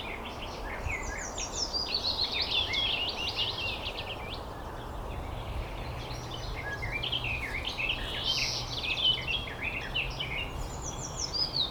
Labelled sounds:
Willow Warbler (Phylloscopus trochilus)
- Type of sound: song